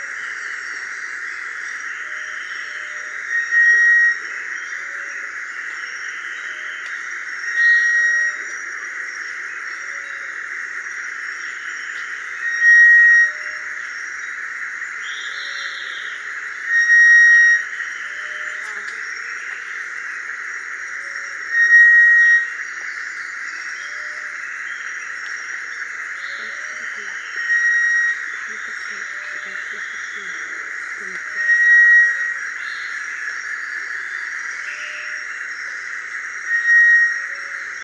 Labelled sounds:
Cinereous Tinamou (Crypturellus cinereus)
- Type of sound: song